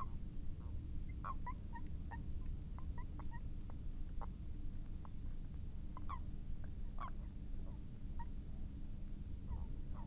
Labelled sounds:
Common Toad (Bufo bufo)
- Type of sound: advertisement call